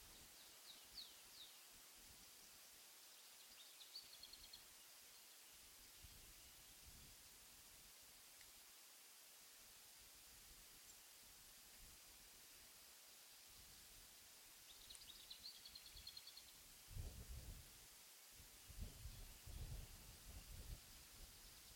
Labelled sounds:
Semicollared Flycatcher (Ficedula semitorquata)
- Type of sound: song